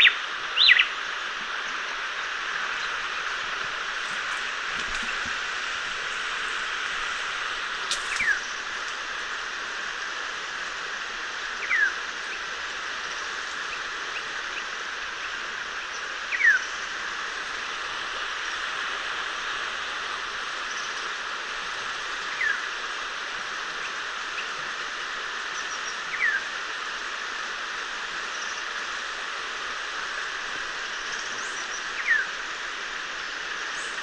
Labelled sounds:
Buff-breasted Wren (Cantorchilus leucotis)
- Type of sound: song